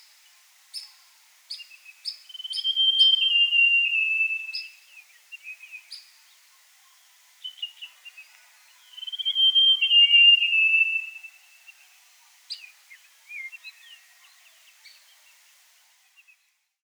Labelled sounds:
Grey-capped Pygmy Woodpecker (Yungipicus canicapillus)
- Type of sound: call